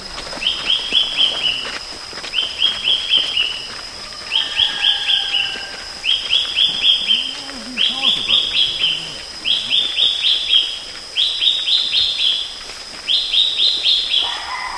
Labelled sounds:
Philippine Hawk-Cuckoo (Hierococcyx pectoralis)
- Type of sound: song
- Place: Mount Kitanglad, Mindanao, Philippines
- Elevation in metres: 2500
- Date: 2015-01-19 17:00